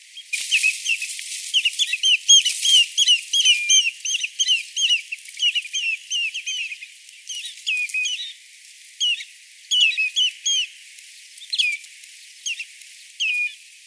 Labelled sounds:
Common Redshank (Tringa totanus)
- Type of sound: flight call
- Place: Momas, Pyrénées-Atlantiques, Aquitaine, France
- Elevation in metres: 150
- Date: 2013-08-30 09:00